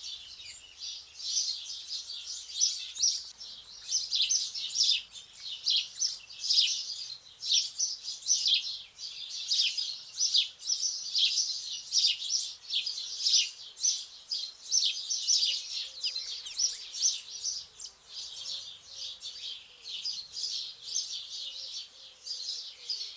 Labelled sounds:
House Sparrow (Passer domesticus)